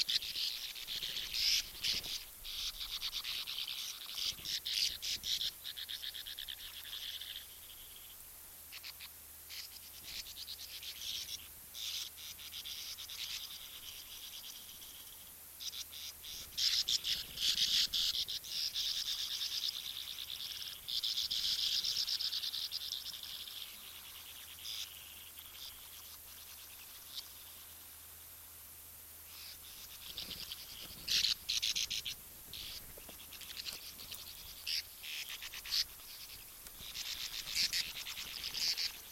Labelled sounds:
Sand Martin (Riparia riparia)